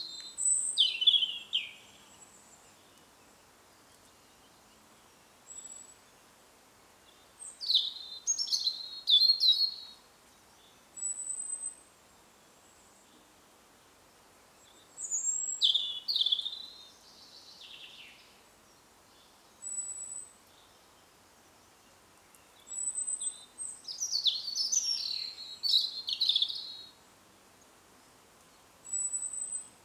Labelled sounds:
European Robin (Erithacus rubecula)
- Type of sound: song